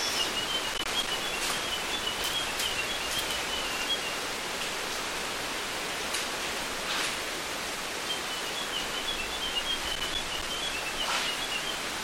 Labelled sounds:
Matinan Blue Flycatcher (Cyornis sanfordi)
- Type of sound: song